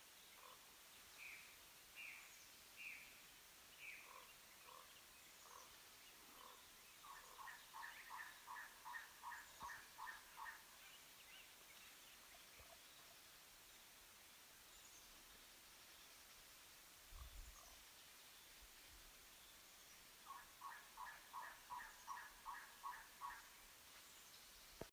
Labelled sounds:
Elegant Trogon (Trogon elegans)
- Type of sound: call